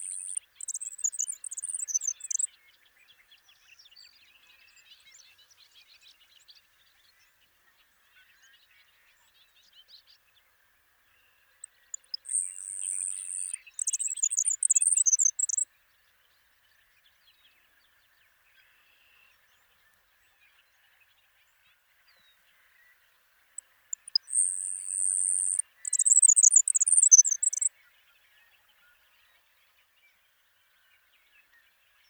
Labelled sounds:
Grasshopper Sparrow (Ammodramus savannarum)
- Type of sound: song